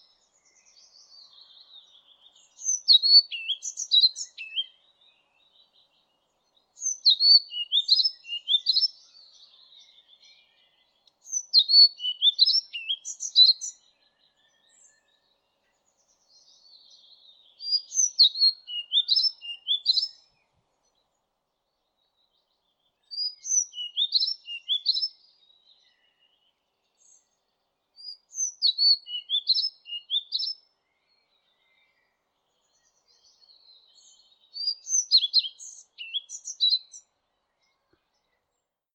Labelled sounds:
European Pied Flycatcher (Ficedula hypoleuca)
- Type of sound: song